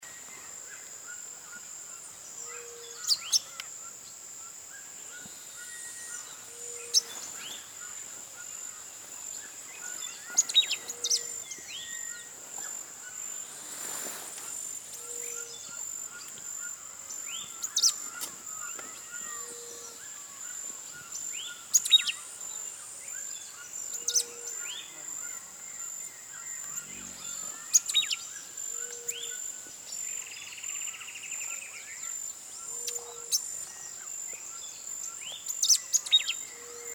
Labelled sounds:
White-lored Euphonia (Euphonia chrysopasta)
- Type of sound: song
- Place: Caño Lagunilla - Morelia, Caquetá, Colombia
- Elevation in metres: 240
- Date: 2021-01-16 08:00